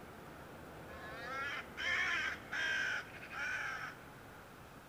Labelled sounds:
Rook (Corvus frugilegus)
- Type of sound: call
- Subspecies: frugilegus
- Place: IJsselstein, IJsselstein, Utrecht, Netherlands
- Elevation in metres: 0
- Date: 2020-06-04 07:00